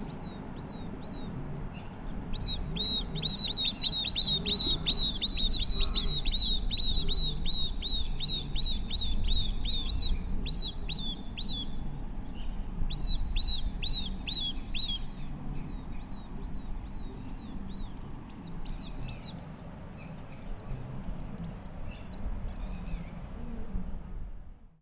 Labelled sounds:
Arabian Babbler (Argya squamiceps)